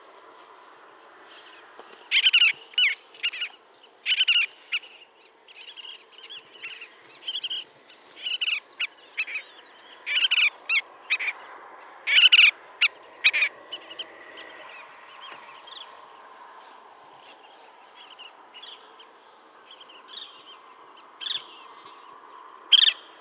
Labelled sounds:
Collared Pratincole (Glareola pratincola)
- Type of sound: flight call, song
- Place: Arles, Bouches-du-Rhône, Provence-Alpes-Côte d'Azur, France
- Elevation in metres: 0
- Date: 2017-07-09 16:00